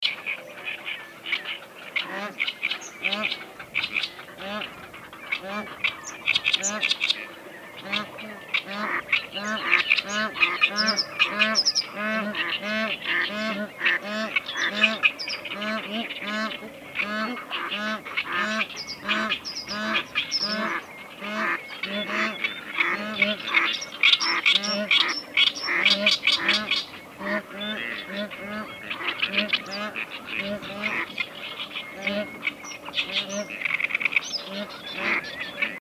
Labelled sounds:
Bar-headed Goose (Anser indicus)
- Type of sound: flight call
- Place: Elsen Tasarkhai wetland, Tariat, Arkhangai, Mongolia
- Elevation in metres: 2100
- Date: 2017-06-02 11:53